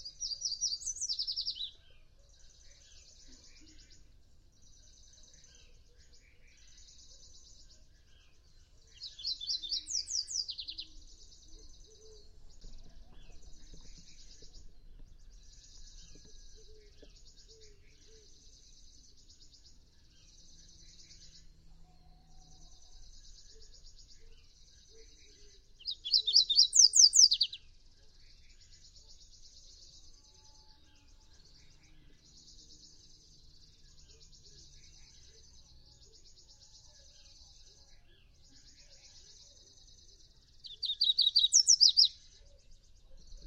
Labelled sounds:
American Yellow Warbler (Setophaga aestiva)
- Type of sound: song